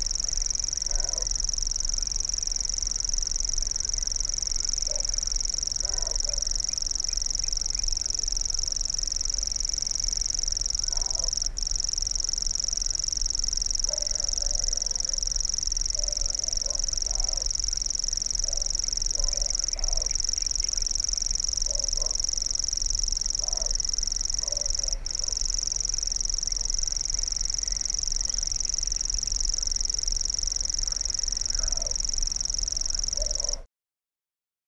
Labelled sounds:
Common Grasshopper Warbler (Locustella naevia)
- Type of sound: song